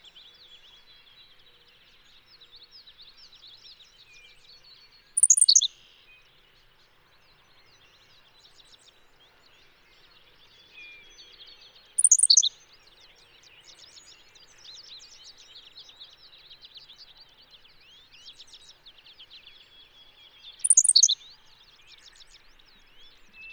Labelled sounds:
Henslow's Sparrow (Centronyx henslowii)
- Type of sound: song